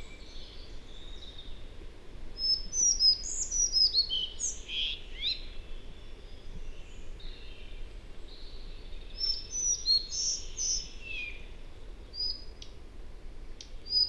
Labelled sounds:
Collared Flycatcher (Ficedula albicollis)